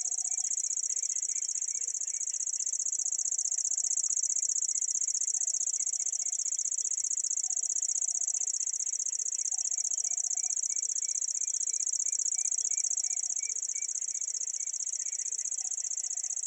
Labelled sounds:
Lanceolated Warbler (Locustella lanceolata)
- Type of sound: song